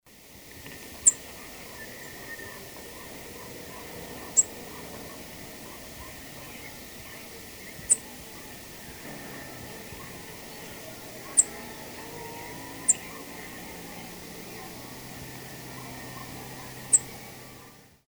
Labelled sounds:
Ash-breasted Sierra Finch (Geospizopsis plebejus)
- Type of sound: call
- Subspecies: ocularis
- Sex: male
- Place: Pichincha: 2 km E of Calacalí, Ecuador
- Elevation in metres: 2900